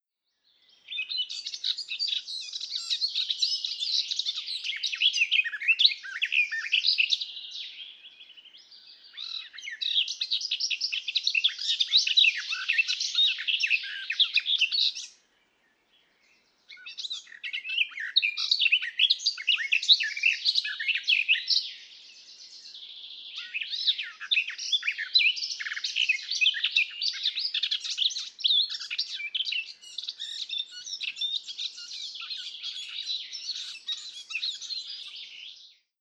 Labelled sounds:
Garden Warbler (Sylvia borin)
- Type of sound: song
- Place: Stora Tuvan, Umeå, Västerbottens län, Sweden
- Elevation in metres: 0
- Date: 2021-06-17 06:00